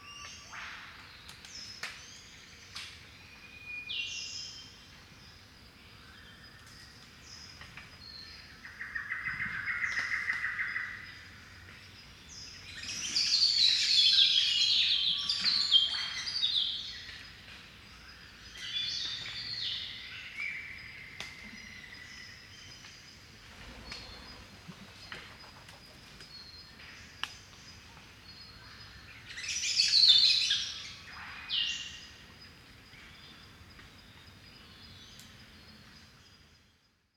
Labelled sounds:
Eungella Honeyeater (Bolemoreus hindwoodi)
- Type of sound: song
- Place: Diggings Rd, Eungella, Queensland, Australia
- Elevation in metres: 850
- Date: 2018-09-08 16:30